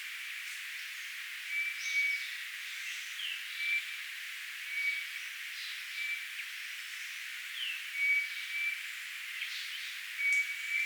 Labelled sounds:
Dark Batis (Batis crypta)
- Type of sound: call